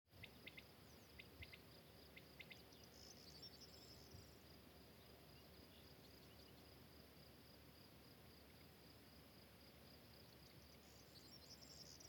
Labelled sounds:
Common Quail (Coturnix coturnix)
- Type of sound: song
- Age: adult
- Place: ZPS Sila grande, Italy
- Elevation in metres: 1600
- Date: 2023-07-17 19:04
- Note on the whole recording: T.BARON-ZPS